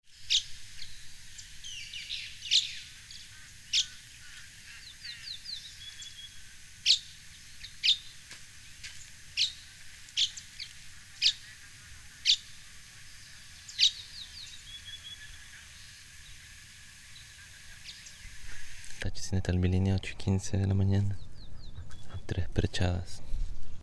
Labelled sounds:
Mangrove Swallow (Tachycineta albilinea)
- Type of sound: call
- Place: Usulután, El Salvador
- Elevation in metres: 0
- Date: 2016-09-24 08:00